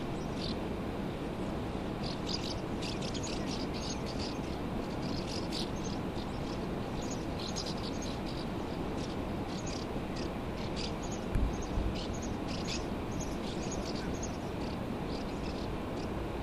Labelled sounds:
Common House Martin (Delichon urbicum)